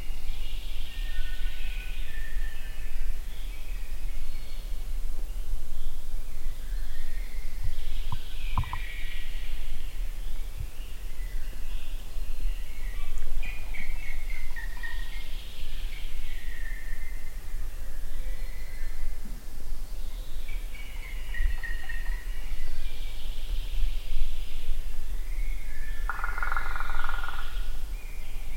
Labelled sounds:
Grey-headed Woodpecker (Picus canus)